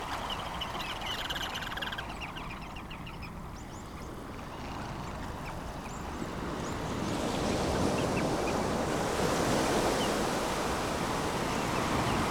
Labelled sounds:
Ruddy Turnstone (Arenaria interpres)
- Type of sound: call
- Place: Amble, Northumberland, England, United Kingdom
- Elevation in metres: 0
- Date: 2016-11-18 08:00
- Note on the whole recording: Turnstone calls soundscape ... not filtered ... lavalier mics on T bar on mini tripod ... birds on high tide line ... background noise